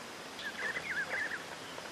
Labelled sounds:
Rufous-browed Peppershrike (Cyclarhis gujanensis)
- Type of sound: song
- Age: adult
- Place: Monte Alegre, Comunidade Tinguizal Kalunga, Goiás, Brazil
- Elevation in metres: 460
- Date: 2023-03-24 7:00
- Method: in the hand